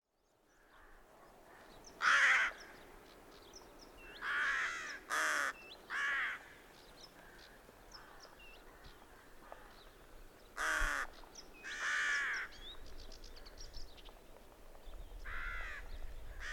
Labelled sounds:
Rook (Corvus frugilegus)
- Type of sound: call, flight call
- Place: Derrycassan, Ireland
- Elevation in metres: 20
- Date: 2021-07-09 09:30